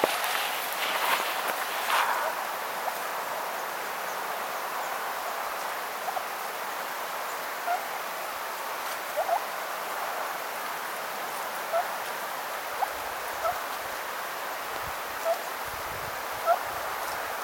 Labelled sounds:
Wild Turkey (Meleagris gallopavo)
- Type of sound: call
- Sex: female
- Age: adult
- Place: Hurricane, Washington County, Utah, United States
- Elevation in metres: 1300
- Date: 2020-01-02 11:30
- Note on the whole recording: Calls from three females, feeding in grassfields and accompanied by nearby male. This is a good place to see Zion National Park's Wild Turkeys. There was a group of 15 to 20 individuals feeding in these grassfields each day for the three days that we visited, usually in the mid-morning to early afternoon. The grassfields are north on the Sand Bench Trail, about 300 to 400 meters from the Court of the Patriarchs trailhead. The Wild Turkeys are fairly tame and do not leave if birders stand quietly 3 to 5 meters away